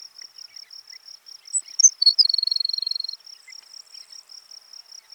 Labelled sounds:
Baird's Sparrow (Centronyx bairdii)
- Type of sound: song
- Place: Kunkel School Section, United States
- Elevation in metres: 550
- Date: 2017-06-04 09:00
- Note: Singing while partially hidden on top of a tuft of grass